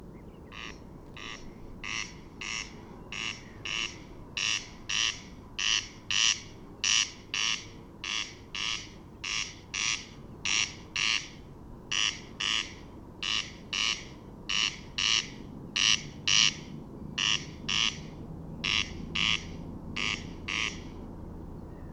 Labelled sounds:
Corn Crake (Crex crex)
- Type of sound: song
- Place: Ängsbacka, Umeå Municipality, Västerbottens län, Sweden
- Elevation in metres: 0
- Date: 2018-06-26 23:00